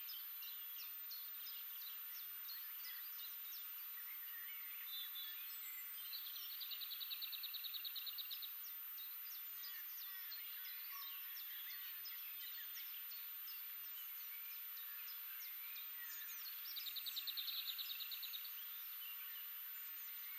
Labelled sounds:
Lesser Whitethroat (Curruca curruca)
- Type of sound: song